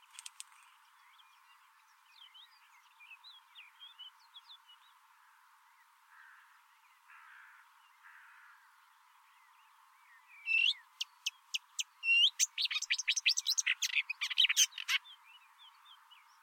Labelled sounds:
Marsh Warbler (Acrocephalus palustris)
- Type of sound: song